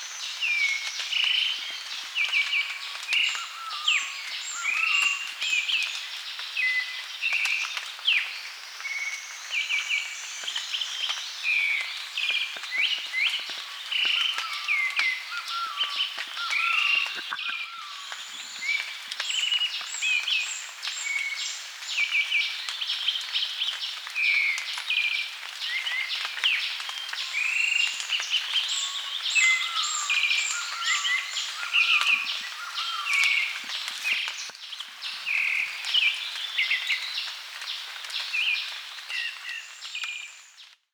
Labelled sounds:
Chestnut-bellied Thrush (Turdus fulviventris)
- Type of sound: song